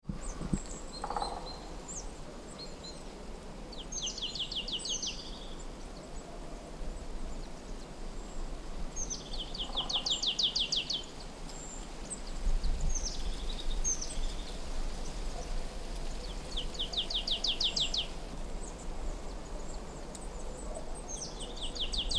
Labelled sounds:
Marsh Tit (Poecile palustris)
- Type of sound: call, song
- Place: Gmina Iłowo-Osada (near Iłowo-Osada), Działdowo County, Warmian-Masurian Voivodeship, Poland
- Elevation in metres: 160
- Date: 2019-02-09 08:30